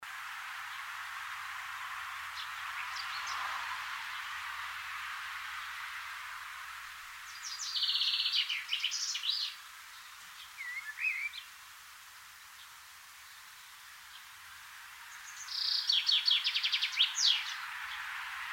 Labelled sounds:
Common Chaffinch (Fringilla coelebs)
- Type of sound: song
- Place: Mammendorf, Oberbayern, Bayern, Germany
- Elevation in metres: 550
- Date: 2017-06-18 08:00
- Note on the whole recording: Part 3/3 of recording. See XC381416, XC381418 and XC381419. Editing: High-pass filter, cutoff frequency 1kHz, some amplification. Equipment: Olympus WS-822 digital recorder with Audio-technica ATR 6550 shotgun